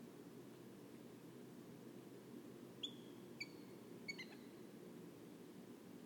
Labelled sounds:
Little Grebe (Tachybaptus ruficollis)
- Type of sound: nocturnal flight call
- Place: Goeree-Overflakkee (near Ooltgensplaat), Goeree-Overflakkee, Zuid-Holland, Netherlands
- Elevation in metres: 0
- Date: 2021-08-05 01:48